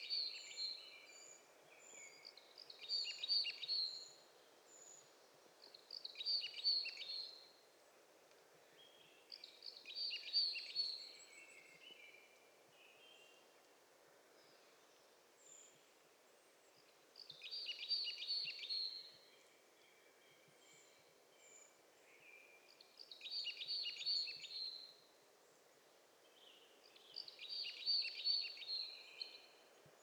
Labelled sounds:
Red Crossbill (Loxia curvirostra)
- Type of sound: song